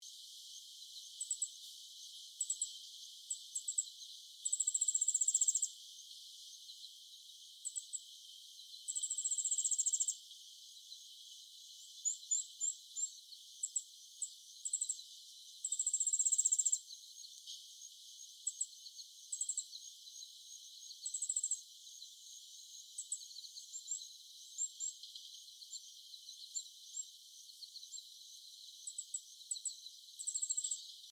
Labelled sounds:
Red-throated Twinspot (Hypargos niveoguttatus)
- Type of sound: song
- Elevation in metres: 940
- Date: 2008-04-29 08:30
- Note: Riparian thickets